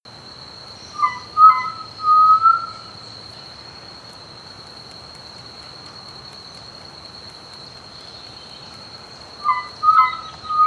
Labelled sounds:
Undulated Tinamou (Crypturellus undulatus)
- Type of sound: song
- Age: adult
- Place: Setor Samambaia, mata seca, perto da UFG-Agronomia, Goiânia-Goiás, Brazil
- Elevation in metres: 750
- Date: 2021-01-22 6:43